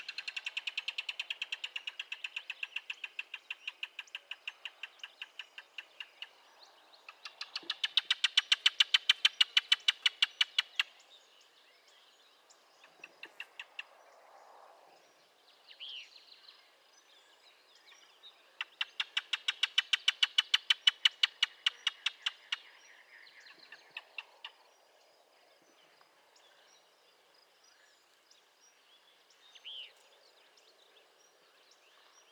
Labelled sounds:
Cactus Wren (Campylorhynchus brunneicapillus)
- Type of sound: call